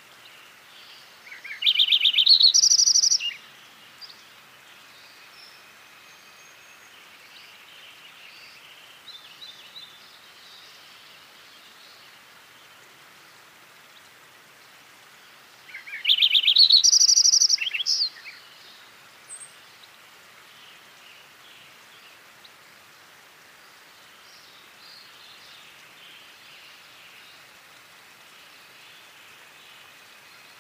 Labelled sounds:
Lincoln's Sparrow (Melospiza lincolnii)
- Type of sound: song